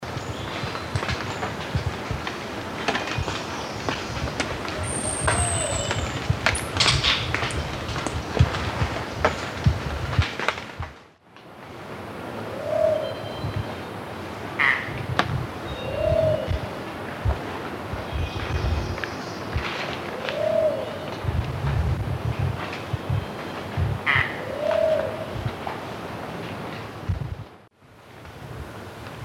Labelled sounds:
Golden-winged Manakin (Masius chrysopterus)
- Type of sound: call, song
- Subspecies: coronulatus
- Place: Pichincha: 'Tandayapa Bird Lodge', Ecuador
- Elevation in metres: 1855
- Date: 2002-07-27 08:15